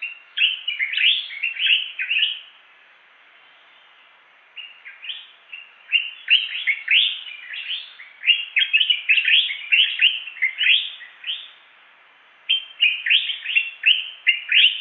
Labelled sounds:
Common Bulbul (Pycnonotus barbatus)
- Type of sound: song